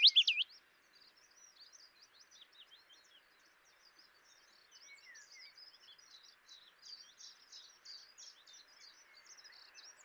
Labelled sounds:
Willow Warbler (Phylloscopus trochilus)
- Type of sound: song